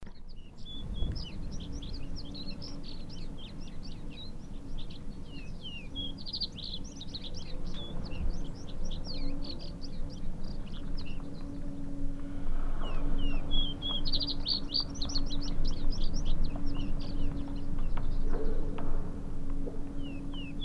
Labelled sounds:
Vesper Sparrow (Pooecetes gramineus)
- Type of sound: song
- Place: Kevin Rim, Toole County, Montana, United States
- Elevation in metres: 1200
- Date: 2015-05-10 10:29